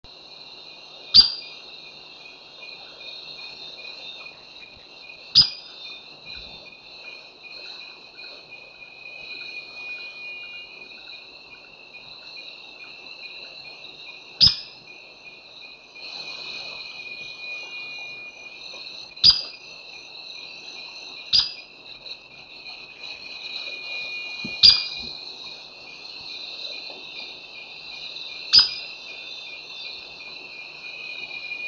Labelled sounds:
Black-tailed Leaftosser (Sclerurus caudacutus)
- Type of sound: alarm call, call
- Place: Parque Nacional da Amazonia, Itaituba, State of Pará, Brazil
- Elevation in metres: 110
- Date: 2001-08-12 09:00